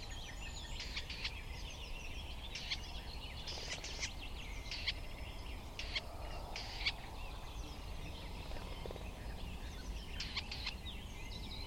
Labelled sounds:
Red-backed Shrike (Lanius collurio)